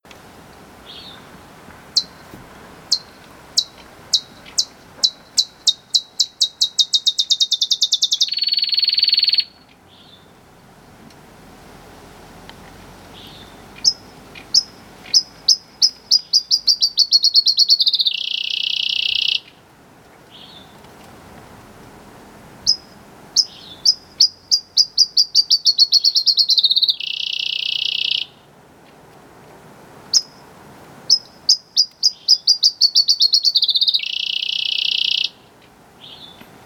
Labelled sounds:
Knysna Warbler (Bradypterus sylvaticus)
- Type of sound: alarm call, song
- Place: Port Alfred, Western District, Eastern Cape, South Africa
- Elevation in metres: 20
- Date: 2015-07-12 15:00
- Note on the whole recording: Calls given by two individuals from dense cover in response to playback. The first call is the loud song. The second is the soft guttural alarm call